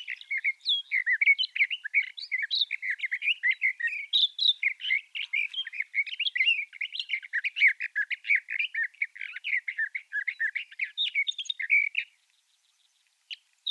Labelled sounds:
Sage Thrasher (Oreoscoptes montanus)
- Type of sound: song